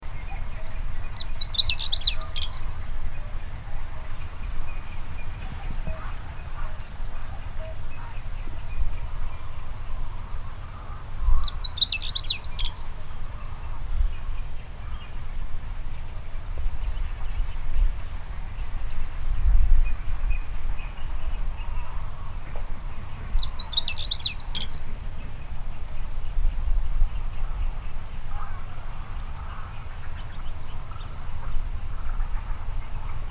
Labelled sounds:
Chestnut-eared Bunting (Emberiza fucata)
- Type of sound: song
- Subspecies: fucata
- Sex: male
- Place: Honghe National Nature Reserve, Heilongjiang, China
- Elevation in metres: 50
- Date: 2012-07-01 05:10
- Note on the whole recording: Singing from small bush in marshland. Possibly the same male as XC113405